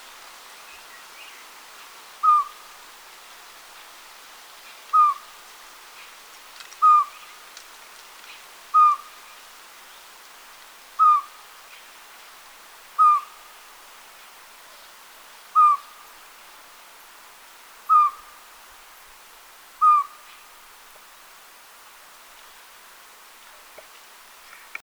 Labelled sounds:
Baja Pygmy Owl (Glaucidium hoskinsii)
- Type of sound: call